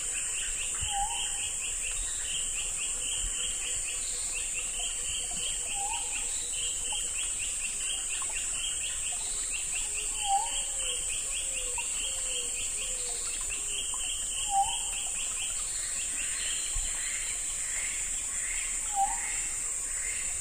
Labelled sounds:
Many-colored Bushshrike (Chlorophoneus multicolor)
- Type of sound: song
- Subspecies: multicolor
- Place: Mont Béro, Guinea
- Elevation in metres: 1000
- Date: 2022-03-11 09:00